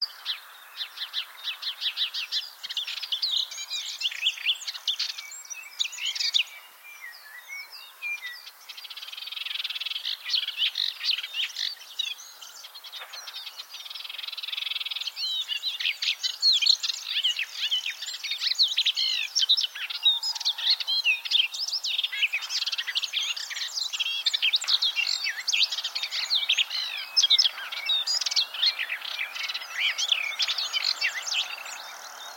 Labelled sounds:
Melodious Warbler (Hippolais polyglotta)
- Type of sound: song
- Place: Oukaimeden, Morocco
- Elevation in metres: 2600
- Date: 2012-04-30 06:00